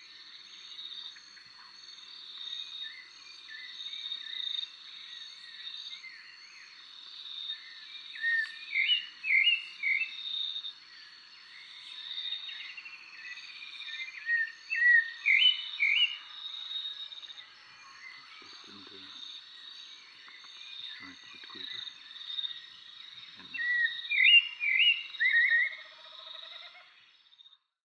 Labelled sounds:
Pale-breasted Thrush (Turdus leucomelas)
- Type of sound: song